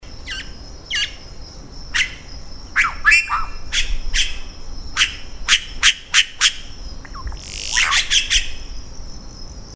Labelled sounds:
Red-rumped Cacique (Cacicus haemorrhous)
- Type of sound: song
- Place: Bairro do Guaraú, Peruíbe, São Paulo State, Brazil
- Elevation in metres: 5